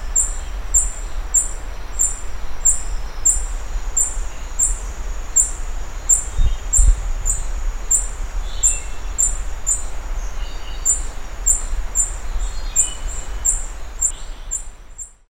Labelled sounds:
Tawny-bellied Hermit (Phaethornis syrmatophorus)
- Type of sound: lek